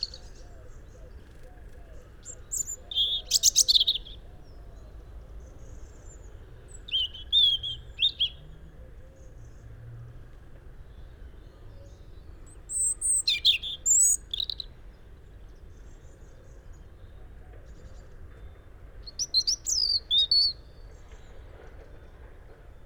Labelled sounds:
European Robin (Erithacus rubecula)
- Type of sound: song
- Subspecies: melophilus
- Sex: male
- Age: adult
- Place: Ryedale District (near Helperthorpe), North Yorkshire, England, United Kingdom
- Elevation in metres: 80
- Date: 2020-01-15 08:10